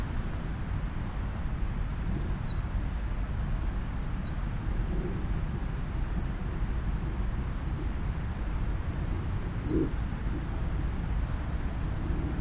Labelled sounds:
Common Reed Bunting (Emberiza schoeniclus)
- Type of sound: call
- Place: Piazzola elisoccorso (near Località Produttiva I), Provincia autonoma di Trento, Trentino-Alto Adige, Italy
- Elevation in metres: 220
- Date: 2021-11-13 11:35